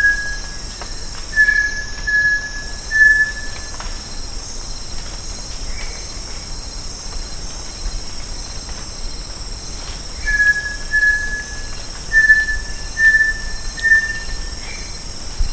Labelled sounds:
Bartlett's Tinamou (Crypturellus bartletti)
- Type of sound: song